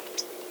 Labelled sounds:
Northern Waterthrush (Parkesia noveboracensis)
- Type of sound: alarm call, call, flight call
- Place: Topolobampo, Ahome, Sinaloa, Mexico
- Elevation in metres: 40
- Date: 2019-09-24 07:00
- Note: Recforge en Moto g5 plus